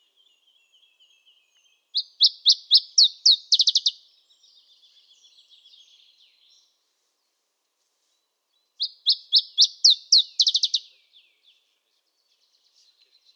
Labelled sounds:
Iberian Chiffchaff (Phylloscopus ibericus)
- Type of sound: song